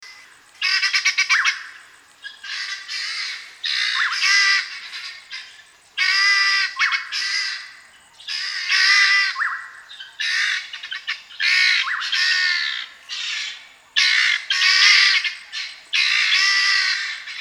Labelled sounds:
Helmeted Guineafowl (Numida meleagris)
- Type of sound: call
- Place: Airport Road, Gambela, Ethiopia
- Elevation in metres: 500
- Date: 2014-12-16 07:20
- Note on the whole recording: calls from unseen birds on the ground in dense undergrowth of tall dry forest